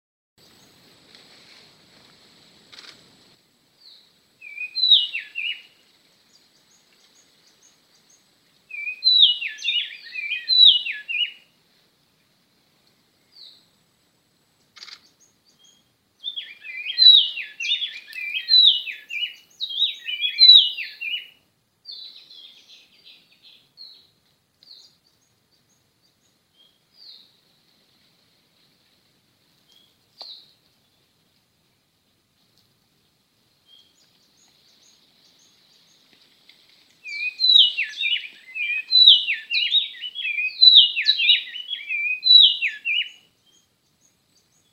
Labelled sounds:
Spot-breasted Wren (Pheugopedius maculipectus)
- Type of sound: song
- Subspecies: canobrunneus
- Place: Leona Vicario, Benito Juárez, Quintana Roo, Mexico
- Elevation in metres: 20
- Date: 2015-04-19 11:00